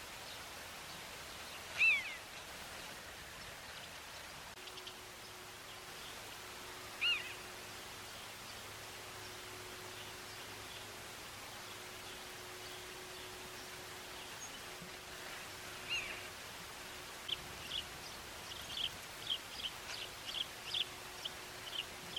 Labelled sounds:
Common Buzzard (Buteo buteo)
- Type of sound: flight call